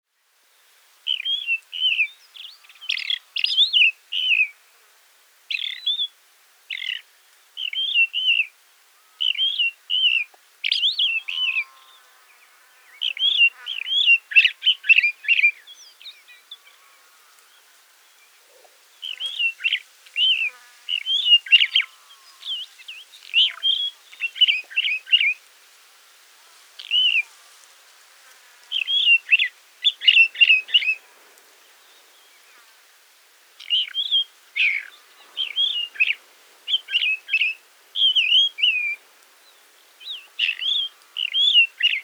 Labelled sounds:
Sooty Chat (Myrmecocichla nigra)
- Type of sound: song
- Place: Kalwelwa area, Mwinilunga, North-Western province, Zambia
- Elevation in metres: 1400
- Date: 2020-06-30